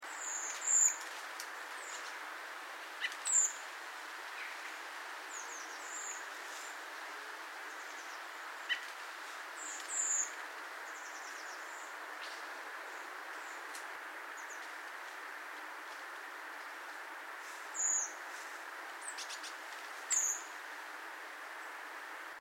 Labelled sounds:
Redwing (Turdus iliacus)
- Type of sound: flight call
- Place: Potters Bar, Herts, United Kingdom
- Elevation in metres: 100
- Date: 2010-12-12 08:00
- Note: foraging and flying birds